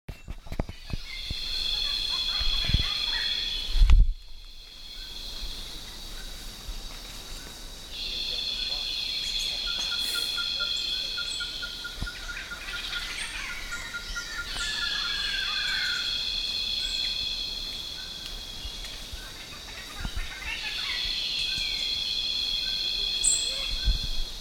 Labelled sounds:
Swamp Palm Bulbul (Thescelocichla leucopleura)
- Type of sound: song
- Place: American University of Central Africa (AUCA), Equatorial Guinea
- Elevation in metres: 650
- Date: 2016-01-12 08:00
- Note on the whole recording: Singing in lowland palm swamp. eBird checklist